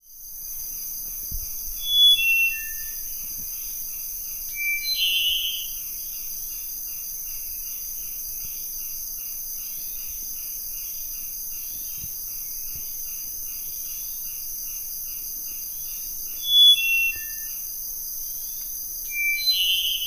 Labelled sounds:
Varied Solitaire (Myadestes coloratus)
- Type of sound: song
- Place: Cerro Pirre -- S of summit camp, Panama
- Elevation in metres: 1100
- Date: 2022-08-26 17:13